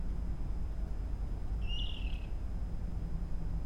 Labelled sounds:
Water Rail (Rallus aquaticus)
- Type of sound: nocturnal flight call
- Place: Dunkerque, Nord, Hauts-de-France, France
- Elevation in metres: 10
- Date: 2023-03-21 01:05